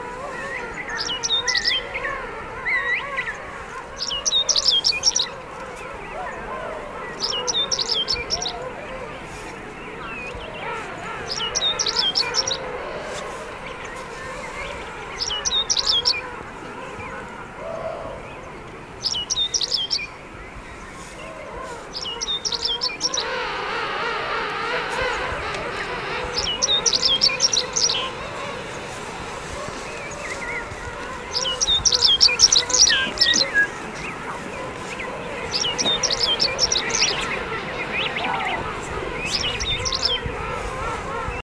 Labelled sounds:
South Georgia Pipit (Anthus antarcticus)
- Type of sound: song